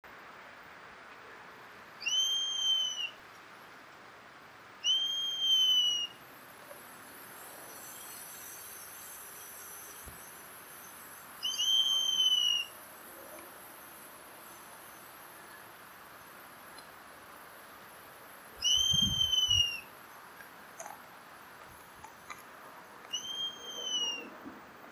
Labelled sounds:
Rusty-margined Flycatcher (Myiozetetes cayanensis)
- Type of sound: song
- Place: Parque Estadual Altamiro de Moura Pacheco, Goianápolis, Goiás, Brazil
- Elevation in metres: 800
- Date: 2017-07-12 10:04